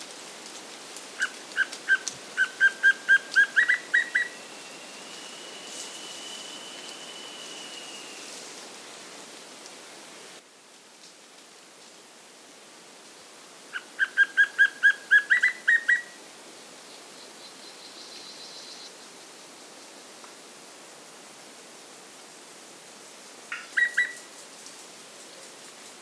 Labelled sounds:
Wing-barred Piprites (Piprites chloris)
- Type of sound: song
- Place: Reserva Biológica das Perobas, Tuneiras do Oeste, Brazil
- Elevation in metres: 500
- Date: 2019-10-12 09:30